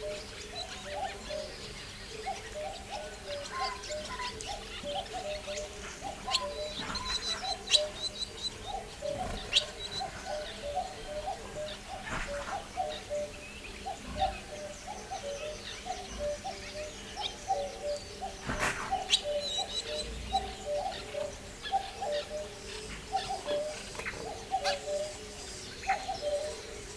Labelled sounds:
Barn Swallow (Hirundo rustica)